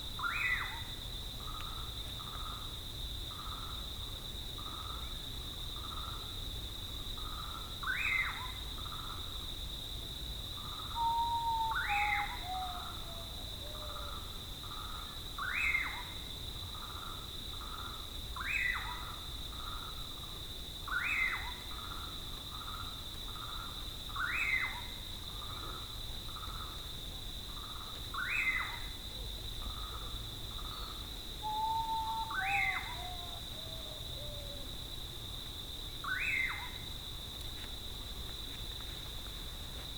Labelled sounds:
Common Potoo (Nyctibius griseus)
- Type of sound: song